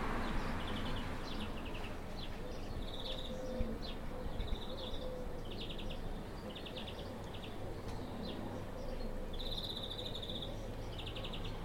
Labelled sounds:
European Greenfinch (Chloris chloris)
- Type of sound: song